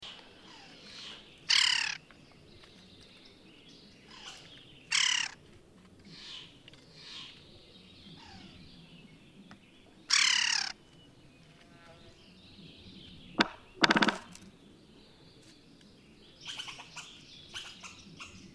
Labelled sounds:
Williamson's Sapsucker (Sphyrapicus thyroideus)
- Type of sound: call
- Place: United States Upper East Fork Ute Creek, Costilla Co., Colorado, United States
- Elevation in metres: 3200
- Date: 2012-06-28 08:30